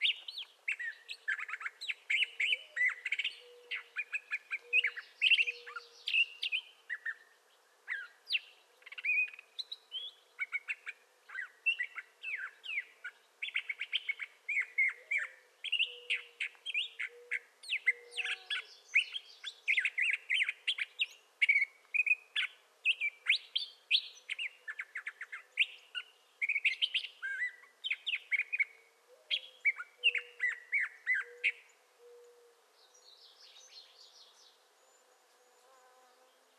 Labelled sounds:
Curve-billed Thrasher (Toxostoma curvirostre)